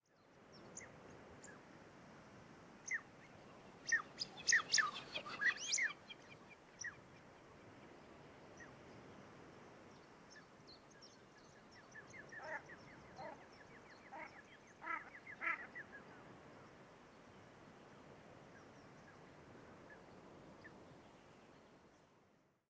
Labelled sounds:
Common Shelduck (Tadorna tadorna)
- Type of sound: call
- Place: Kalana, Hiiumaa vald, Hiiu maakond, Estonia
- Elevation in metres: 0
- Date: 2020-05-03 07:00